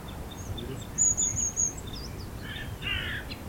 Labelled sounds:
Long-tailed Tit (Aegithalos caudatus)
- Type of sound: call
- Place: Tessenderlo, Limburg, Vlaanderen, Belgium
- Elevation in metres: 30
- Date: 2017-10-15